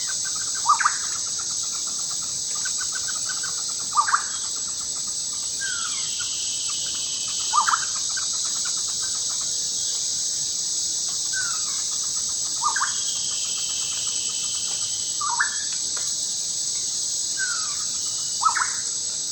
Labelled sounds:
Black-bellied Wren (Pheugopedius fasciatoventris)
- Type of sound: song